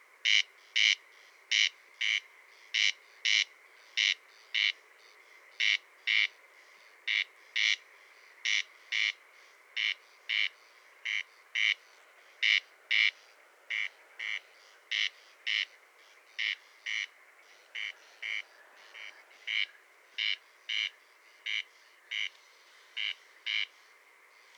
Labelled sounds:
Corn Crake (Crex crex)
- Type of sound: song